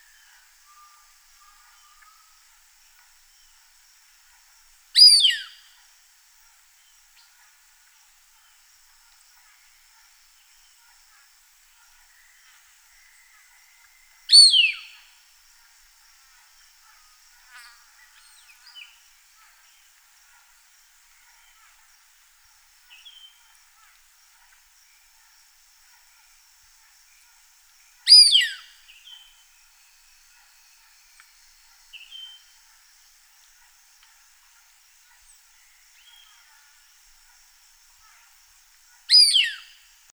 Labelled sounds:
Crane Hawk (Geranospiza caerulescens)
- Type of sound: chamado